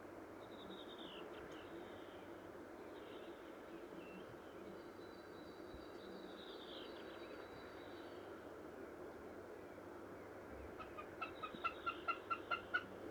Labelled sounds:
Common Snipe (Gallinago gallinago)